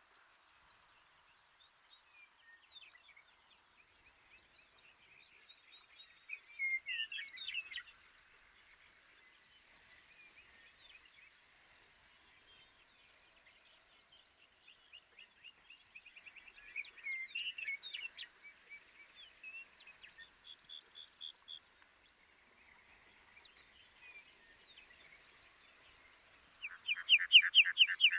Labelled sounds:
Lark Bunting (Calamospiza melanocorys)
- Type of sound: song